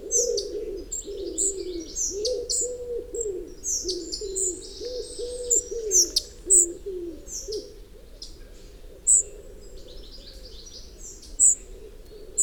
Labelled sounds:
Spotted Flycatcher (Muscicapa striata)
- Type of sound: call